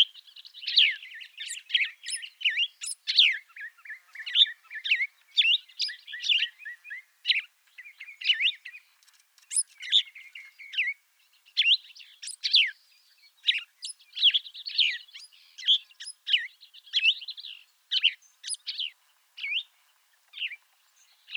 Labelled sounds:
Grey Vireo (Vireo vicinior)
- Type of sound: song